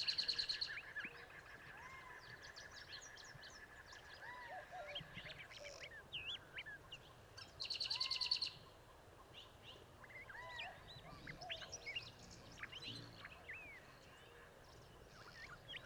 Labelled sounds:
Curve-billed Thrasher (Toxostoma curvirostre)